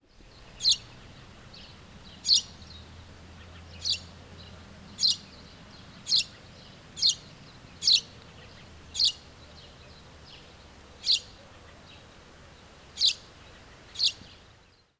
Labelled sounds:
Spanish Sparrow (Passer hispaniolensis)
- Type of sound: song
- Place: Ksar Ghilane Oasis, Douz, Kébili, Tunisia
- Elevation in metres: 220
- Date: 2016-02-15 15:20